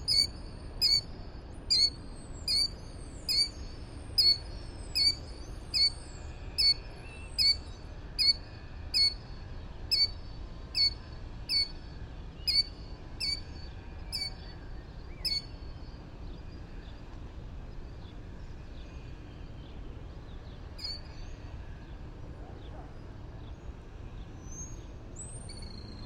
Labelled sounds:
Killdeer (Charadrius vociferus)
- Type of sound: alarm call